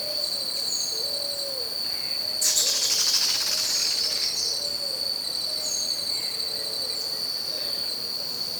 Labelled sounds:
Rufous Gnateater (Conopophaga lineata)
- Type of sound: alarm call
- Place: Campo Mourão, Paraná, Brazil
- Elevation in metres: 650
- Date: 2016-01-16 06:30